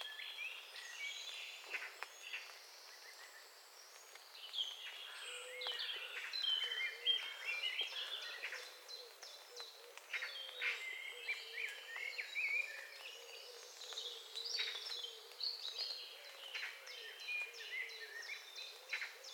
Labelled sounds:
Eurasian Magpie (Pica pica)
- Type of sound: call